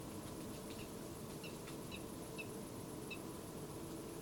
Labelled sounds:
Water Rail (Rallus aquaticus)
- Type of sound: flight call, nocturnal flight call
- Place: Coudray, Mayenne, Pays de la Loire, France
- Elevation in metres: 70
- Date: 2021-07-26 02:30